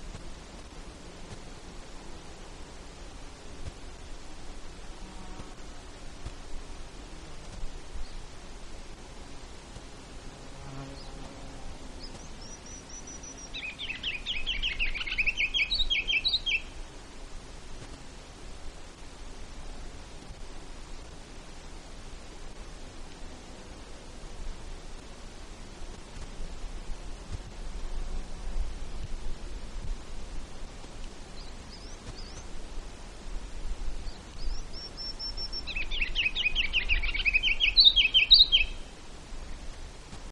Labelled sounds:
Ruby-crowned Kinglet (Corthylio calendula)
- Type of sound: song